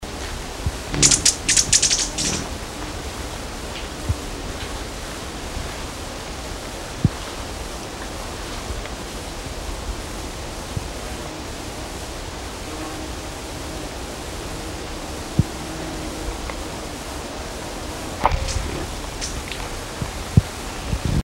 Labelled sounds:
Greenish Puffleg (Haplophaedia aureliae)
- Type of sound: call
- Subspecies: caucensis
- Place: Entre La Romelia y El Planchon (PNN Munchique), Charguayaco, Vereda La Romelia, Mpio El Tambo, Cauca, Colombia
- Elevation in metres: 2300
- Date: 2000-09-27 11:04